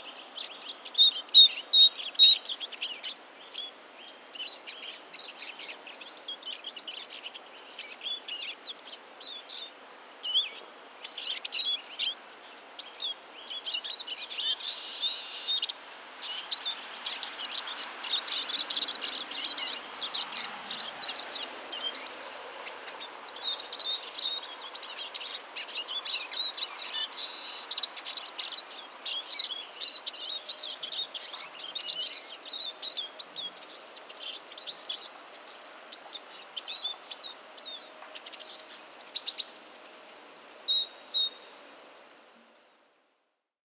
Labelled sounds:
Eurasian Siskin (Spinus spinus)
- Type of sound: song